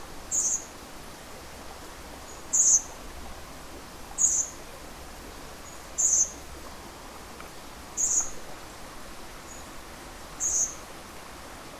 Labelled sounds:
Golden-browed Warbler (Basileuterus belli)
- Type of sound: call
- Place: Senguio, Michoacán, Mexico
- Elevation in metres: 2500
- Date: 2019-03-07 17:30